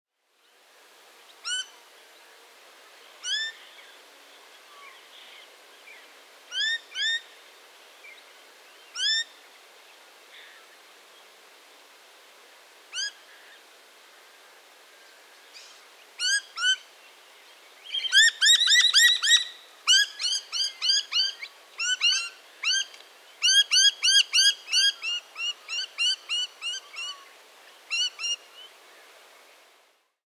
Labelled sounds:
Yellow-throated Miner (Manorina flavigula)
- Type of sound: call
- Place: Paroo Darling National Park, New South Wales, Australia
- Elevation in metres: 120
- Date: 2021-10-03 08:00